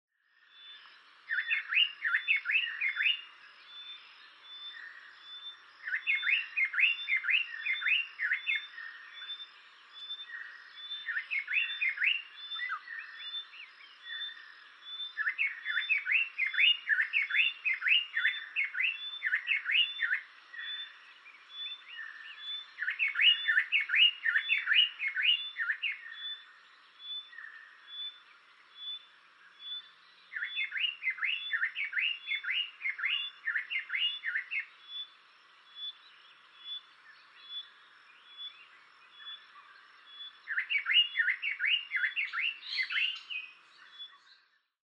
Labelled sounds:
Bush Blackcap (Sylvia nigricapillus)
- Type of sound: song
- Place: Oribi gorge, Kwazulu-Natal, South Africa
- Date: 2014-10-31 07:00